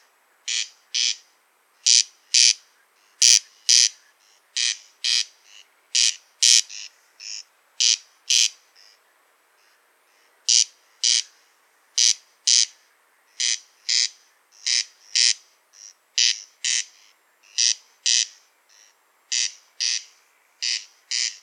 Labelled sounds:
Corn Crake (Crex crex)
- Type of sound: song